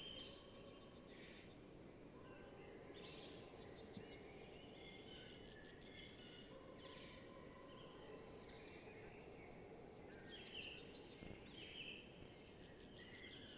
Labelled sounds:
Yellowhammer (Emberiza citrinella)
- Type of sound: song